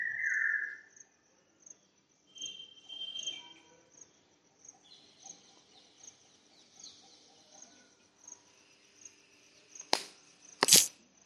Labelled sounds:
Common Hawk-Cuckoo (Hierococcyx varius)
- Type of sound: alarm call, call, flight call, song
- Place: BTPS-Deepnagar-GANESH TEMPLE AREA:, India
- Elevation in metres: 220
- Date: 2016-08-07